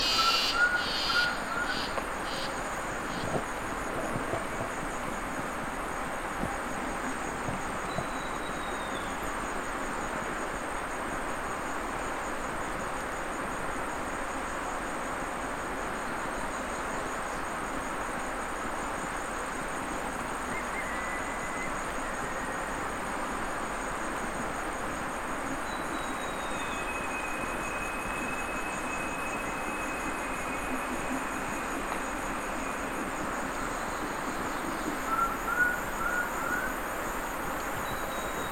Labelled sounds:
Undulated Tinamou (Crypturellus undulatus)
- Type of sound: song
- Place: Villa Tunari, Cochabamba, Bolivia
- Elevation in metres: 300
- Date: 1994-12-28
- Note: ID certainty 100%. (Archiv. tape 25 side A track 16 seq. B)